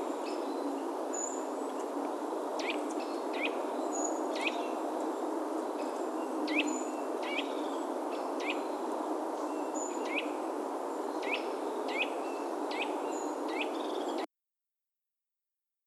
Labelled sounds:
Eurasian Nuthatch (Sitta europaea)
- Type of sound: song